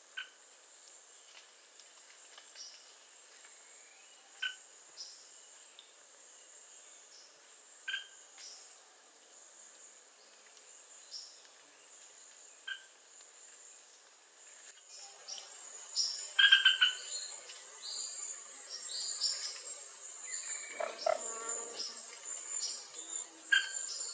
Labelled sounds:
Flammulated Bamboo Tyrant (Hemitriccus flammulatus)
- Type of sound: call